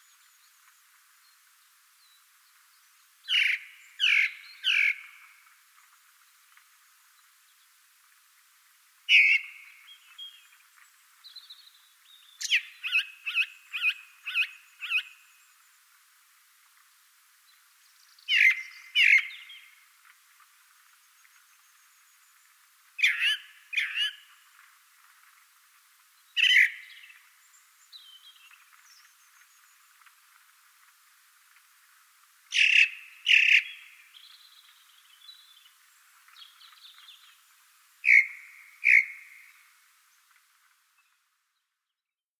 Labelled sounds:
Ring Ouzel (Turdus torquatus)
- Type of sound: song